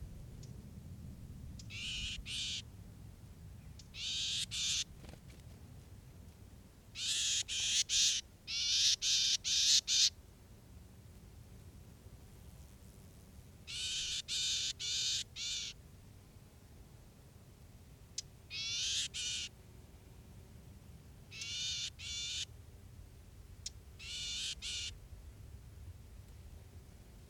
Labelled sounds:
Common Whitethroat (Curruca communis)
- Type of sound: alarm call
- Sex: male
- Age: adult
- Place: Arrondissement de Castellane (near Demandolx), Alpes-de-Haute-Provence, Provence-Alpes-Côte d'Azur, France
- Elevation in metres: 1700
- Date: 2022-05-13 12:09